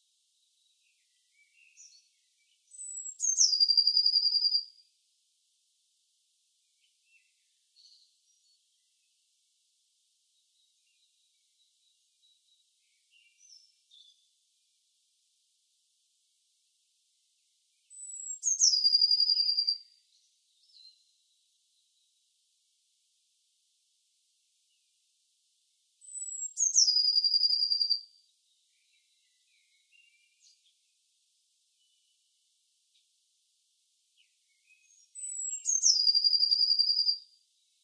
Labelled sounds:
Eurasian Blue Tit (Cyanistes caeruleus)
- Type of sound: song